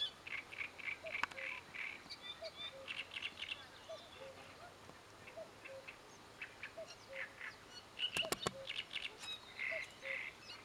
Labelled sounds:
Great Reed Warbler (Acrocephalus arundinaceus)
- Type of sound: song